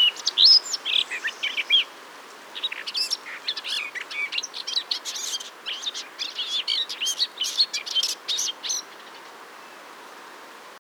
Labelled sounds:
Garden Warbler (Sylvia borin)
- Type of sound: song